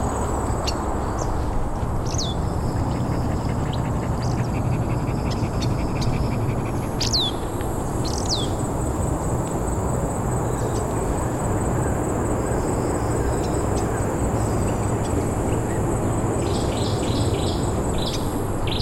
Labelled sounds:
Pacific Swallow (Hirundo tahitica)
- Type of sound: flight call